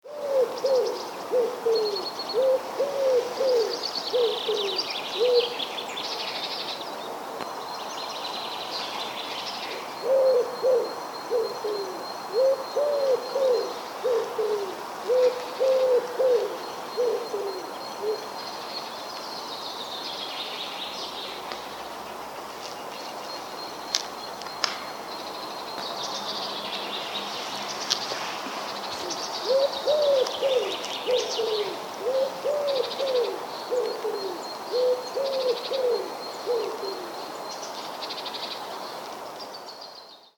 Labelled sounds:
Common Wood Pigeon (Columba palumbus)
- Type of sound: song, wing noise
- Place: Tolsa, Kirkkonummi, Uusimaa, Finland
- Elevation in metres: 20
- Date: 2014-03-29 08:06